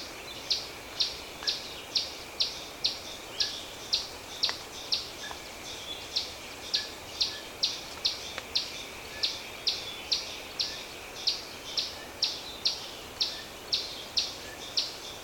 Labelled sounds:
Common Bush Tanager (Chlorospingus flavopectus)